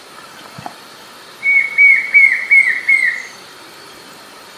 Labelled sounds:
White-shouldered Fire-eye (Pyriglena leucoptera)
- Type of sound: flight call, song
- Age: adult
- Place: Estrada Ribeirão do Tigre, Rio dos Cedros, Santa Catarina, Brazil
- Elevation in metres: 650
- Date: 2022-05-14 8:58